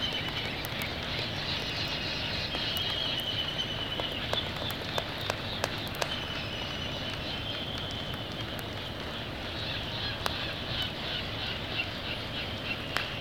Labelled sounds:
Laysan Albatross (Phoebastria immutabilis)